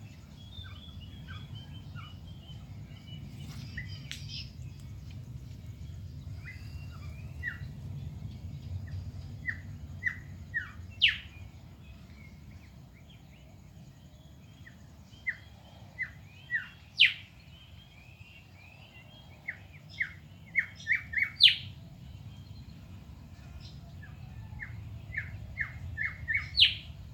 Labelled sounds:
Mangrove Golden Whistler (Pachycephala melanura)
- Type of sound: dawn song